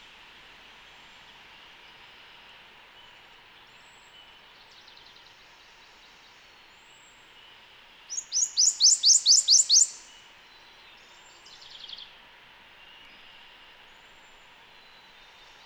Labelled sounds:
Prothonotary Warbler (Protonotaria citrea)